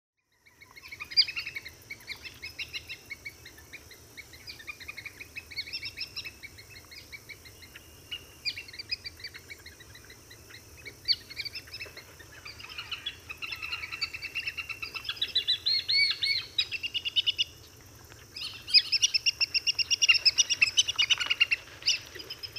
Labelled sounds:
Black-bellied Whistling Duck (Dendrocygna autumnalis)
- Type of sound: call
- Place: Orlando Wetlands, Christmas, Orange County, Florida, United States
- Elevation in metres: 0
- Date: 2013-07-18 07:42
- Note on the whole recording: a few birds on palms over marsh